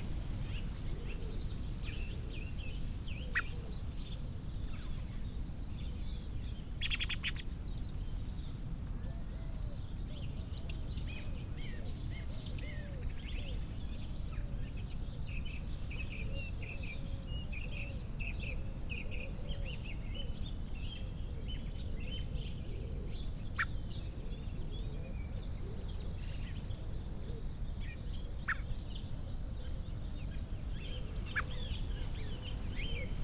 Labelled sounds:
Common Blackbird (Turdus merula)